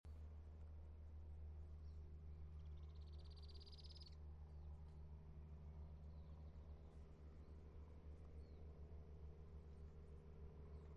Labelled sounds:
Black-throated Thistletail (Asthenes harterti)
- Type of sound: song
- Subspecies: bejaranoi
- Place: Corani Aqueduct Road, Cochabamba, Bolivia
- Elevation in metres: 2600
- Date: 2016-09-13 09:00
- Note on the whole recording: Two different birds singing